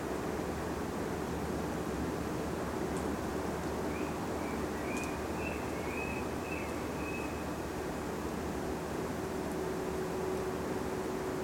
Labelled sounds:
Eurasian Stone-curlew (Burhinus oedicnemus)
- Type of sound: nocturnal flight call
- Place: Dunkerque, Nord, Hauts-de-France, France
- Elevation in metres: 10
- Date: 2021-05-07 00:54